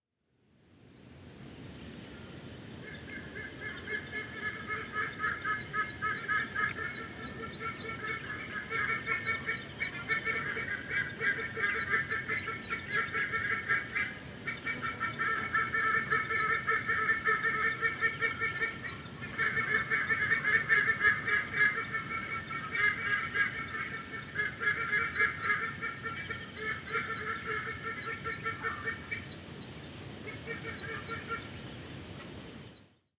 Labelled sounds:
White-bellied Sea Eagle (Haliaeetus leucogaster)
- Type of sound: call
- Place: Kakadu National Park (near Kakadu), Northern Territory, Australia
- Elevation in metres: 10
- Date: 2012-08-15 06:30